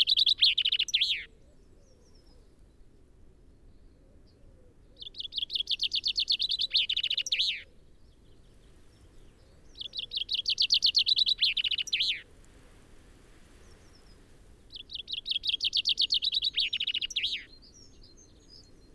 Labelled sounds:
Common Chaffinch (Fringilla coelebs)